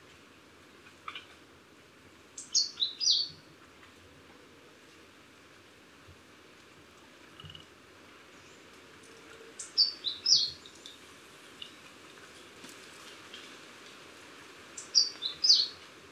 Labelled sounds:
Claudia's Leaf Warbler (Phylloscopus claudiae)
- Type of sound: Song and calls